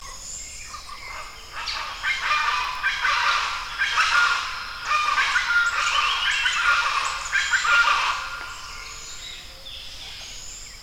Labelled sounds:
Plain Chachalaca (Ortalis vetula)
- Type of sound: song
- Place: Uxpanapa road, Vera Cruz, Mexico
- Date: 2001-03-18 06:45
- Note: ID certainty 100%. (Archiv. tape 124 side A track 2 seq. B)